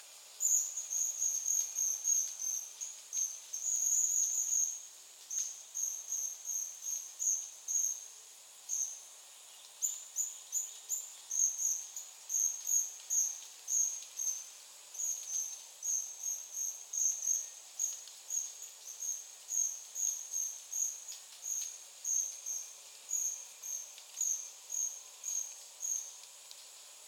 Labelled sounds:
Blue-eared Kingfisher (Alcedo meninting)
- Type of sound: duet
- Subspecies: meninting
- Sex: female, male
- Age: adult
- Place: Jelutong Tower, Central Catchment Nature Reserve, Singapore
- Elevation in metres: 30
- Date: 2023-11-17 08:00